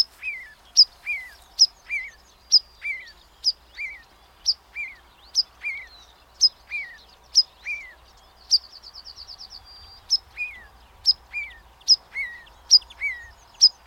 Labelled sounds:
Blyth's Reed Warbler (Acrocephalus dumetorum)
- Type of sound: song